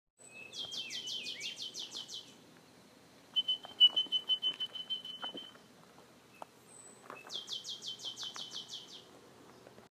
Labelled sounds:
Green-backed Sparrow (Arremonops chloronotus)
- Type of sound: call
- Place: Lamanai Outpost Lodge, Orange Walk, Belize
- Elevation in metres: 20
- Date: 2015-04-09 07:30